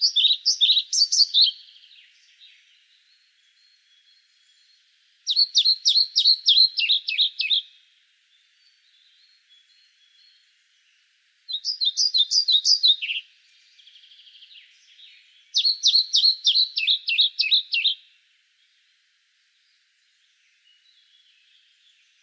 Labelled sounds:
European Pied Flycatcher (Ficedula hypoleuca)
- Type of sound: song